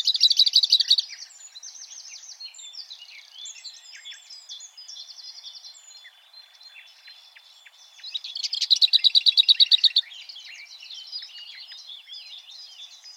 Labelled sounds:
Lesser Whitethroat (Curruca curruca)
- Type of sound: song